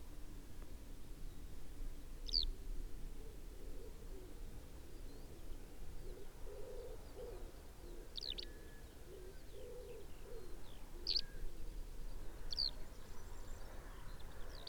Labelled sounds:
Eurasian Skylark (Alauda arvensis)
- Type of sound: flight call
- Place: Ryedale District (near Helperthorpe), North Yorkshire, England, United Kingdom
- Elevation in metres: 110
- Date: 2014-07-04 06:10
- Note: Skylark flight call ... not filtered ... parabolic